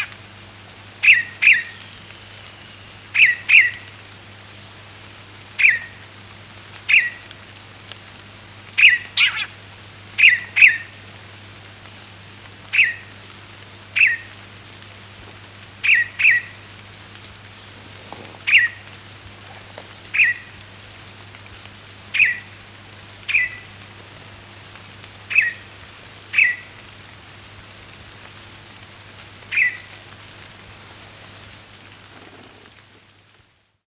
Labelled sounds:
White-edged Oriole (Icterus graceannae)
- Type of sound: song